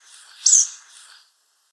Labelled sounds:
Red-throated Pipit (Anthus cervinus)
- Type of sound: flight call
- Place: Hyères, Var, Provence-Alpes-Côte d'Azur, France
- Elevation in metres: 20
- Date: 2017-04-26 08:00